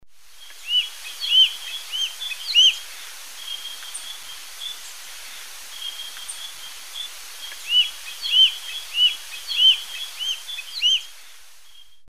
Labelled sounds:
Swallow-tailed Kite (Elanoides forficatus)
- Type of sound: flight call
- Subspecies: yetapa
- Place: Pichincha: Tandayapa ridge 3 km SSW Tandayapa, Ecuador
- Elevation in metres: 2300
- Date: 1996-01-23